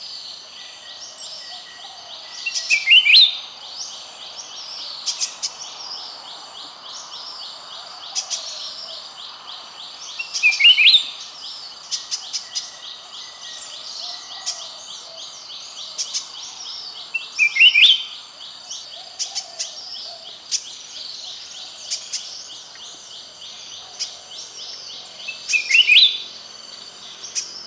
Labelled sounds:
Black-crested Bulbul (Rubigula flaviventris)
- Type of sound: song